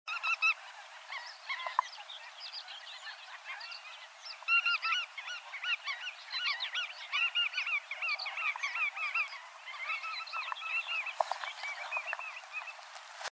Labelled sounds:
Bar-tailed Godwit (Limosa lapponica)
- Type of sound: call
- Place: Kalloe Graa, Kalloe Vig, Sakskoebing, Denmark
- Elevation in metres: 3
- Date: 2016-05-26 13:45
- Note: A flock on migration - though here they rested for a while. Filtering option 'high pass' used in Audacity and 'Trim' function in Audition to removed voices